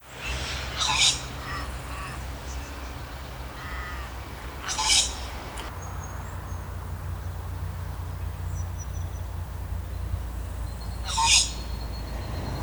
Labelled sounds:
Yellow Wattlebird (Anthochaera paradoxa)
- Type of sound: call
- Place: Miandetta, Devonport City Council, Tasmania, Australia
- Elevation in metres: 10
- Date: 2017-03-09 08:50